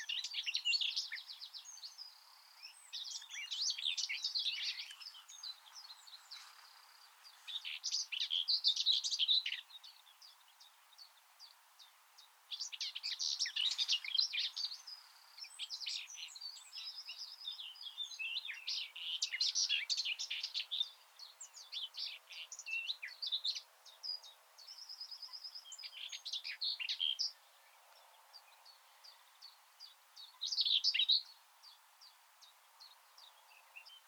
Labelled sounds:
Common Whitethroat (Curruca communis)
- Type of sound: song